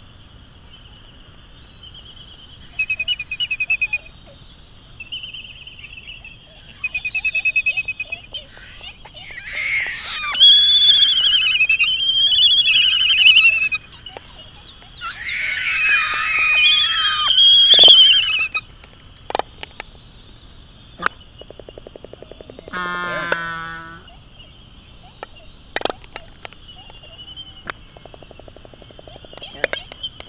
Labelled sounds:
Laysan Albatross (Phoebastria immutabilis)